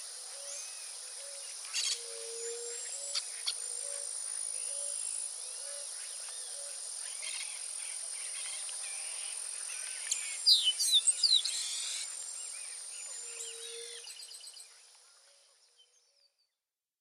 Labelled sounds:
Chestnut-capped Blackbird (Chrysomus ruficapillus)
- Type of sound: song